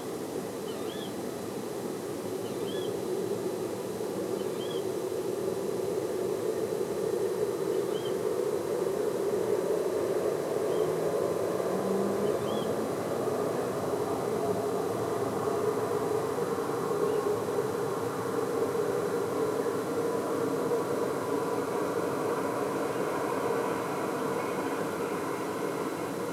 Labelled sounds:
Tawny Owl (Strix aluco)
- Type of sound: call